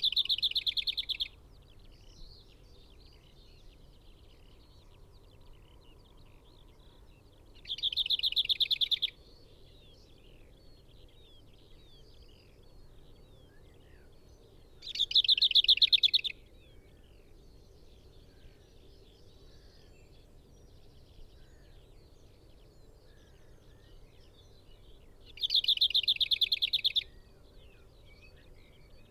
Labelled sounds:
Lesser Whitethroat (Curruca curruca)
- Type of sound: song